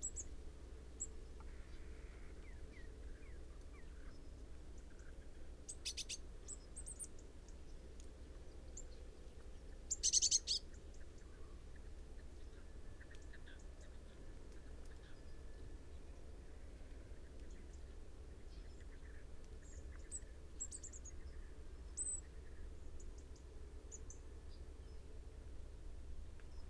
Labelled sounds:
Eurasian Blue Tit (Cyanistes caeruleus)
- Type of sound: call